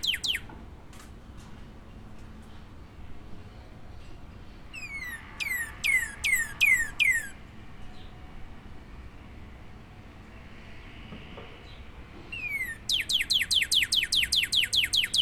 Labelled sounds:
Northern Cardinal (Cardinalis cardinalis)
- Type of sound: song